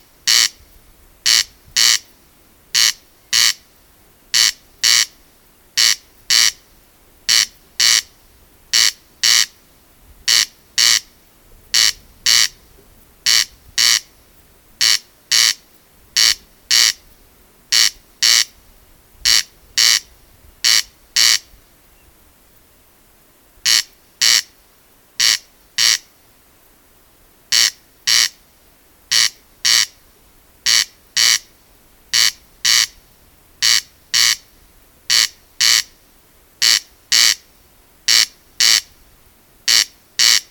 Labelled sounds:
Corn Crake (Crex crex)
- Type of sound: song